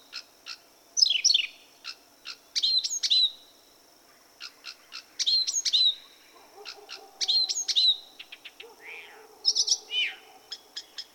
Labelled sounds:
Blyth's Reed Warbler (Acrocephalus dumetorum)